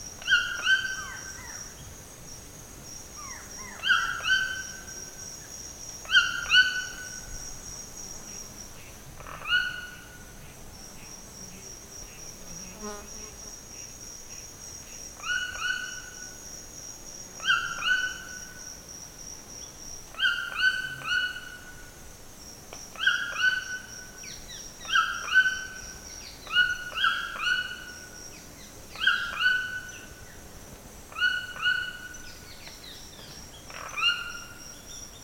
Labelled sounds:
White-throated Toucan (Ramphastos tucanus)
- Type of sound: song